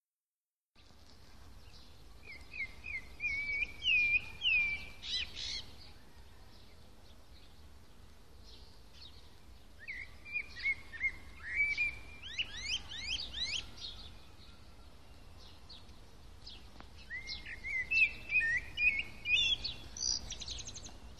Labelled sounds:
Common Blackbird (Turdus merula)
- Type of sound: song
- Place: La Puebla del Río, Sevilla, Andalucía, Spain
- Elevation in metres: 5
- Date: 2015-04-07 10:00
- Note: Same day and same bird as in XC236932